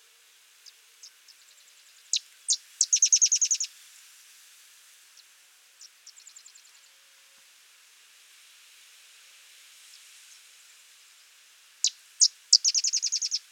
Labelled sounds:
Sedge Wren (Cistothorus stellaris)
- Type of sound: song